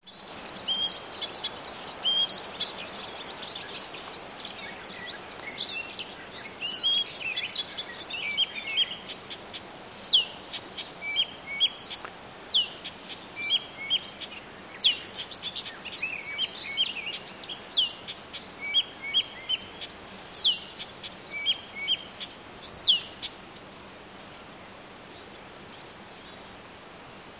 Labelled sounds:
Blyth's Reed Warbler (Acrocephalus dumetorum)
- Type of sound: song
- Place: Käl, Kramfors Municipality, Västernorrlands län, Sweden
- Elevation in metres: 100
- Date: 2018-06-06 14:00